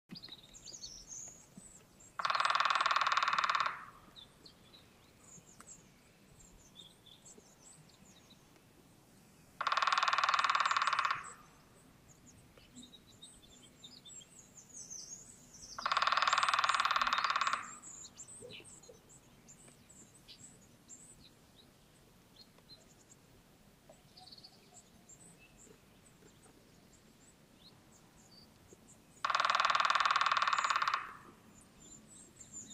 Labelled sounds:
Lesser Spotted Woodpecker (Dryobates minor)
- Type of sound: drumming
- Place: Premsdorf (near Tauche), Brandenburg, Germany
- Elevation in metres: 60
- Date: 2019-03-02 07:50